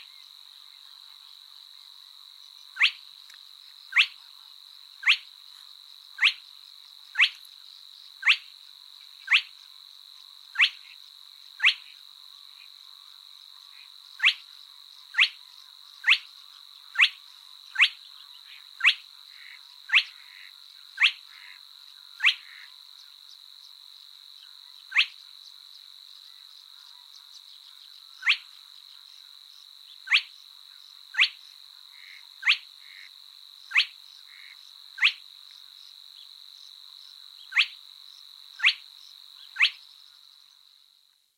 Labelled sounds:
Spotted Crake (Porzana porzana)
- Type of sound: song